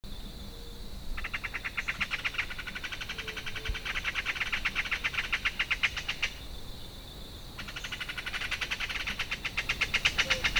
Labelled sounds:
Ringed Kingfisher (Megaceryle torquata)
- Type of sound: song
- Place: Figueira, Paraná, Brazil
- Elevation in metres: 550
- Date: 2009-05-06 9:00